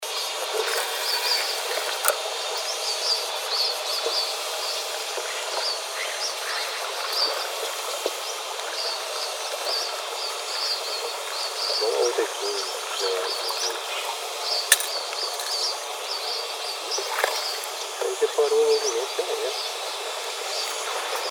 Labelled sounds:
Dusky-billed Parrotlet (Forpus modestus)
- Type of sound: call
- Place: Pousada Rio Azul, PA, Brazil
- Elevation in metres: 220
- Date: 2007-07-31 13:33
- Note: Perched birds